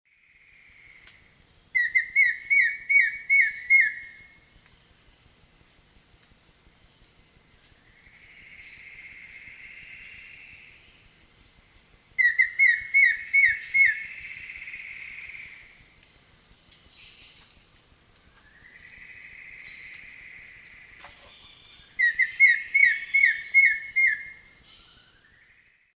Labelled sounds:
White-shouldered Antbird (Percnostola melanoceps)
- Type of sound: song
- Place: Sucumbíos: Imuyacocha (Lagartococha), Ecuador
- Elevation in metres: 190